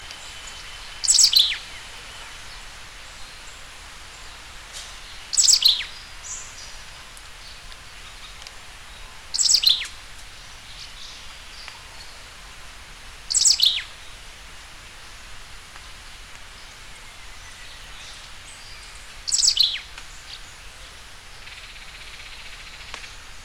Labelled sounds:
Yellow-throated Euphonia (Euphonia hirundinacea)
- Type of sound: song
- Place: Palenque ruins, Chiapas, Mexico
- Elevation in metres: 50
- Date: 2003-04-08 08:45
- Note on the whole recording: ID certainty 100%. (Archiv. tape 162 side B track 6 seq. A)